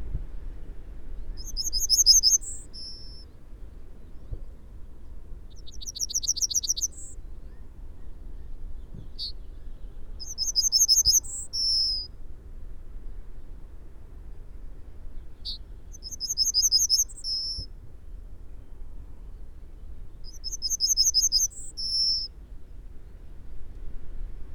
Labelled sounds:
Yellowhammer (Emberiza citrinella)
- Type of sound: song